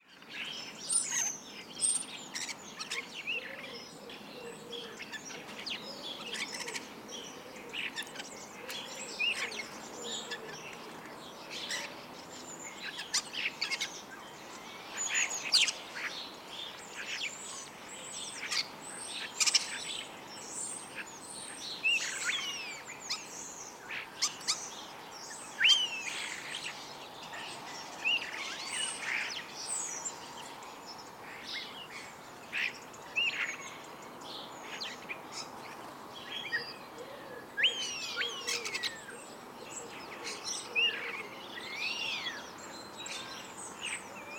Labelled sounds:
Common Starling (Sturnus vulgaris)
- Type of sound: call
- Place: Basildon District (near Billericay), Essex, England, United Kingdom
- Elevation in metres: 60
- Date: 2017-09-24 07:00
- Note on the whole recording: The birds were in the middle of a housing estate on the houses. There is some road noise in the background. Minimal editing with Audacity. Think I can just hear a woodpigeon at one point